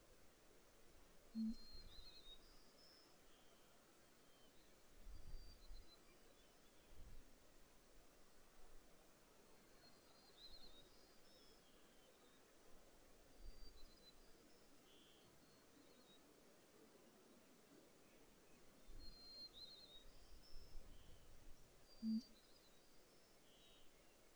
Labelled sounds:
Dusky Grouse (Dendragapus obscurus)
- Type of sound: song
- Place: Mount Lorne, Yukon, Canada
- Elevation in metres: 1500
- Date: 2021-06-28 03:00